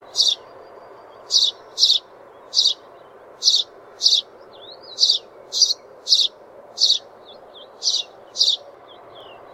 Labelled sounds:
Eurasian Tree Sparrow (Passer montanus)
- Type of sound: song
- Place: Hiu, Uusikaupunki, Southwest Finland, Finland
- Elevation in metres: 0
- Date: 2007-06-20 07:00